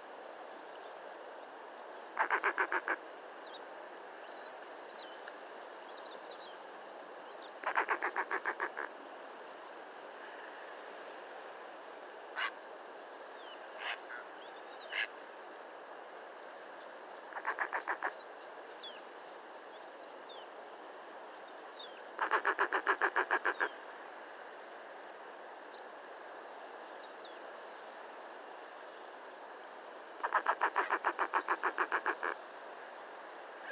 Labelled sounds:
Roseate Spoonbill (Platalea ajaja)
- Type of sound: call